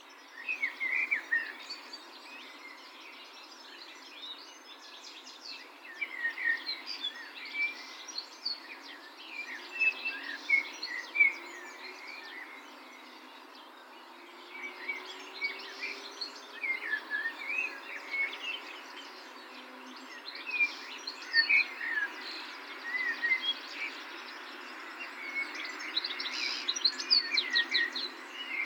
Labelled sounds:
European Goldfinch (Carduelis carduelis)